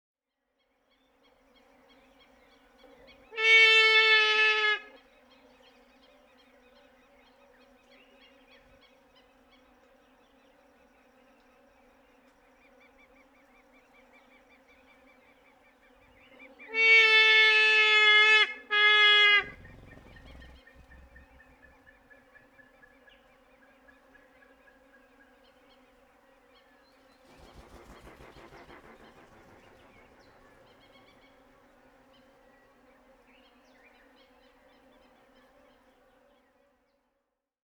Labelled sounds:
Trumpeter Hornbill (Bycanistes bucinator)
- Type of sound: call
- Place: Kafue National Park, Zambia
- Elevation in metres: 1100
- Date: 2023-08-23 08:00